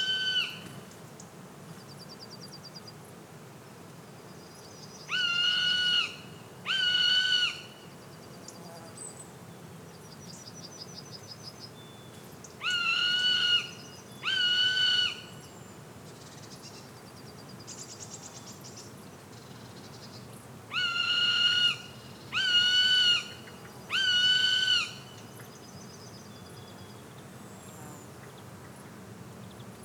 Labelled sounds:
Common Buzzard (Buteo buteo)
- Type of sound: begging call